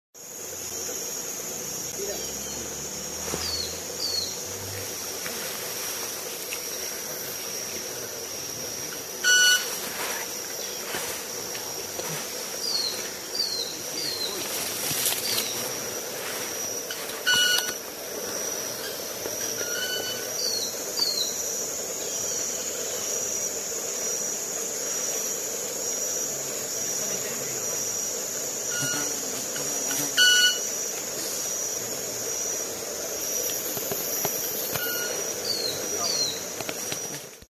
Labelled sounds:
Club-winged Manakin (Machaeropterus deliciosus)
- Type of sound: song
- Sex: male
- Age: adult
- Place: Mistrato, Risaralda, sendero costa rica, Colombia
- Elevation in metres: 1600
- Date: 2018-05-20 08:30